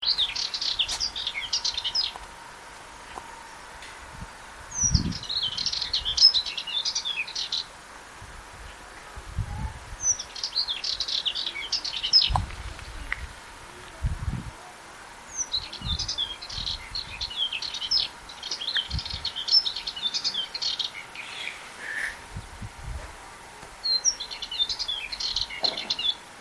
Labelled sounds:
Sardinian Warbler (Curruca melanocephala)
- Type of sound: song
- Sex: male
- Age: adult
- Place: Lefkada (near Nikiana), Ionian Islands, Decentralized Administration of Peloponnese, Western Greece and the Ionian, Greece
- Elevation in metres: 10
- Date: 2022-06-02 09:00
- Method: in the hand